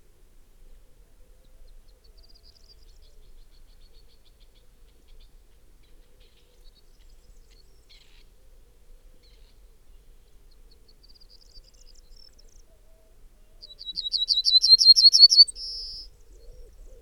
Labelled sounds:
Yellowhammer (Emberiza citrinella)